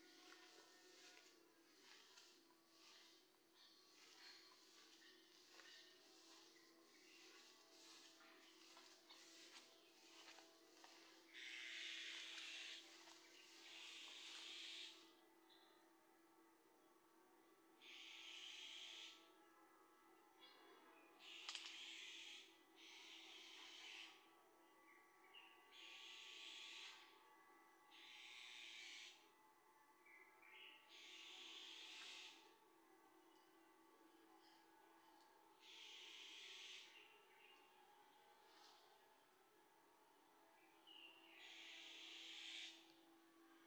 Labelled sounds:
Azure-winged Magpie (Cyanopica cyanus)